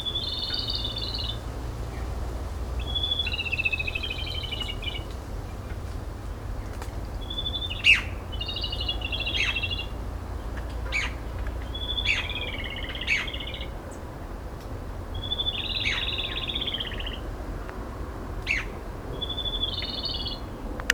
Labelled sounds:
Rufous-tailed Robin (Larvivora sibilans)
- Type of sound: song